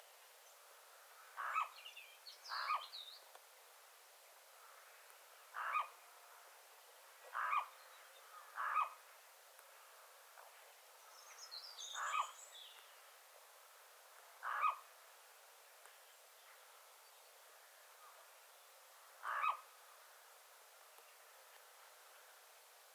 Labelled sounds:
Rook (Corvus frugilegus)
- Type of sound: call
- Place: Toherbane, Kerry, County Kerry, Ireland
- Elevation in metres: 20
- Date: 2022-09-14 09:00
- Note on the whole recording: 1 bird perched plus another at the end of the recording